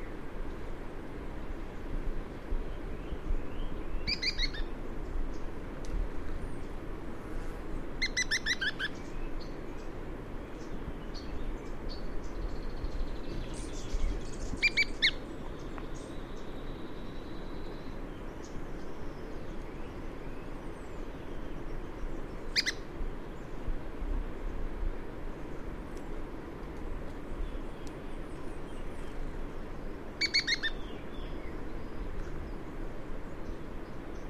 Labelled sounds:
Sulphur-bellied Tyrannulet (Mecocerculus minor)
- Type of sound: call